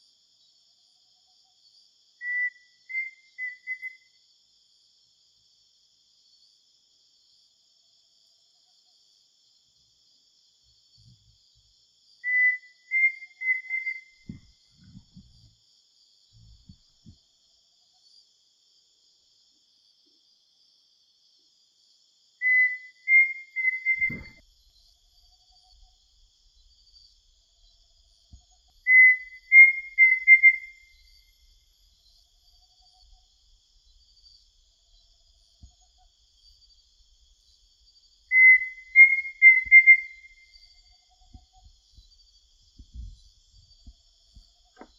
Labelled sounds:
Pavonine Cuckoo (Dromococcyx pavoninus)
- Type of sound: song
- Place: Baures, Itenez, Beni Department, Bolivia
- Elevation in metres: 170
- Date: 2020-11-05 20:07